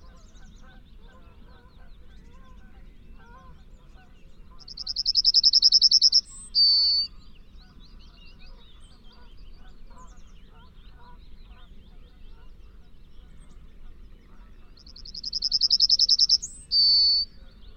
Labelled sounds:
Yellowhammer (Emberiza citrinella)